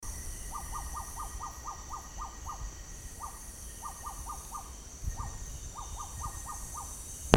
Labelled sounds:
Bates's Nightjar (Caprimulgus batesi)
- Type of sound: song
- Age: adult
- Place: Semuliki National Park, Bundibugyo, Western Region, Uganda
- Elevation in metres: 700
- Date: 2022-06-13 22:30